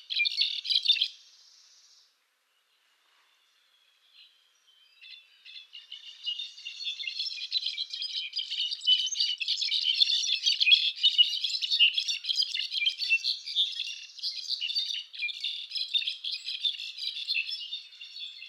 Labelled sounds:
Brown-backed Solitaire (Myadestes occidentalis)
- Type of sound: song